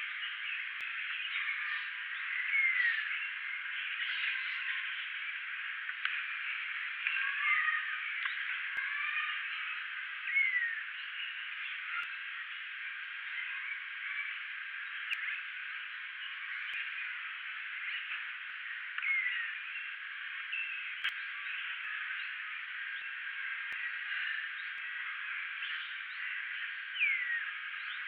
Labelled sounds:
Red-winged Starling (Onychognathus morio)
- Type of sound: call